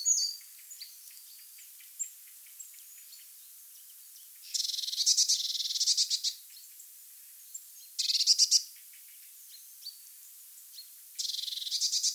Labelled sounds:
Eurasian Blue Tit (Cyanistes caeruleus)